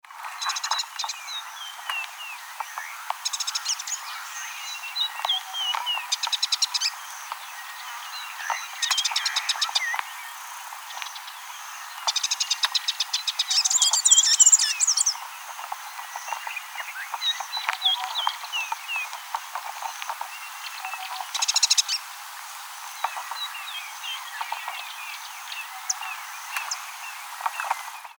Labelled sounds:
Beautiful Sunbird (Cinnyris pulchellus)
- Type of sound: call, song
- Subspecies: melanogastrus
- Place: Gembe Foothills, Kenya
- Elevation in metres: 1350
- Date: 2017-03-26 14:30